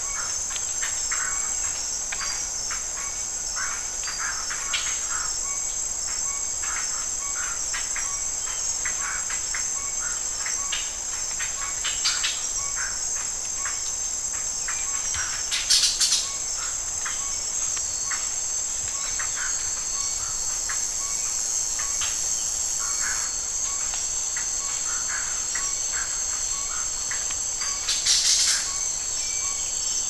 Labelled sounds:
Black-bellied Gnateater (Conopophaga melanogaster)
- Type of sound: call